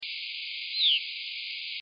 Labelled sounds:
Grey-cheeked Thrush (Catharus minimus)
- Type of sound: flight call
- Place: United States Caroline New York Nocturnal Flight Call Recording Station, United States
- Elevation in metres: 420
- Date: 2013-09-24 00:00
- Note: Nocturnal Flight call recorded between midnight and 6 AM